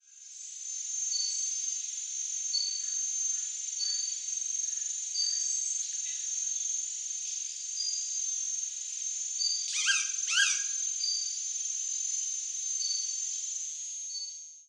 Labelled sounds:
Sakhalin Leaf Warbler (Phylloscopus borealoides)
- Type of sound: call
- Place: Krabi, Thailand
- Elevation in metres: 10
- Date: 2011-03-14 14:30